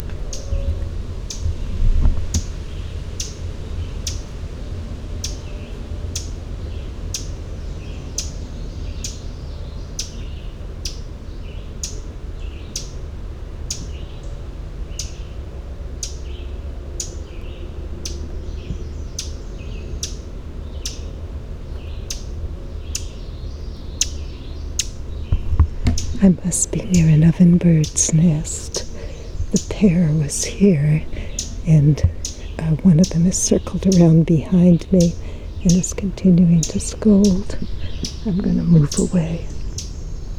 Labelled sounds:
Ovenbird (Seiurus aurocapilla)
- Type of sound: alarm call
- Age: adult
- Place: Escanaba Township (near Gladstone), Delta County, Michigan, United States
- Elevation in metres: 220
- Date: 2021-06-23 08:00
- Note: I was walking in the woods, not too far from its edge on the meadow, when a pair of adult Ovenbirds became agitated and flew onto low branches of nearby trees, scolding me. One circled around me and continued scolding. I believe I was very near their nest, so I left, watching the ground. I did not see the nest. These were alarm chip notes that I recorded. Both birds' slight crests were raised